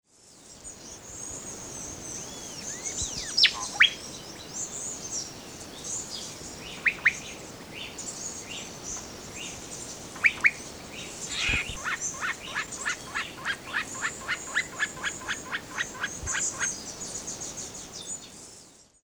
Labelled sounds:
Whiskered Wren (Pheugopedius mystacalis)
- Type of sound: call
- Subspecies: mystacalis
- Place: Esmeraldas: Reserva Jatun Sacha de Bilsa, Ecuador
- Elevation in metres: 550